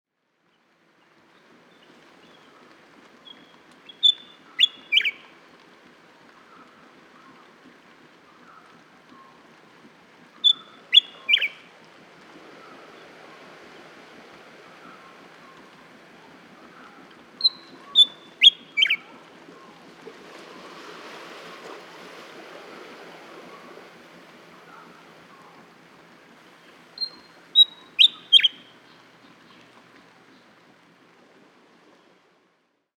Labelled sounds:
Willie Wagtail (Rhipidura leucophrys)
- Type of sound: song
- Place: Waigeo, Raja Ampat Islands, West Papua, Indonesia
- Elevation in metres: 750
- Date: 2014-12-30 07:19